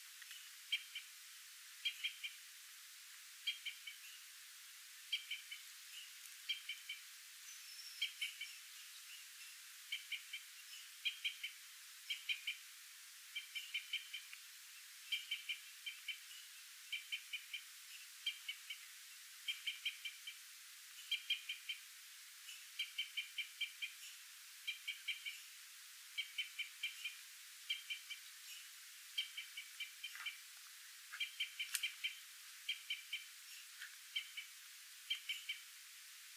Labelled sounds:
Red Crossbill (Loxia curvirostra)
- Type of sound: call
- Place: String and Leigh Lakes, Grand Teton National Park, Teton Co., WY, United States
- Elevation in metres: 2100
- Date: 2015-09-04 10:30
- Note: High pass filter (1500Hz; 36dB rolloff). Amplified (15 dB)